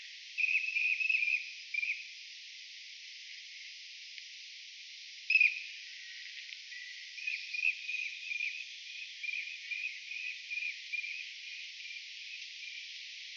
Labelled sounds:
Olive Bee-eater (Merops superciliosus)
- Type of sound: flight call
- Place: Antsalova, Mahajanga, Madagascar
- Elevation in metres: 100
- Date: 2015-11-18 07:30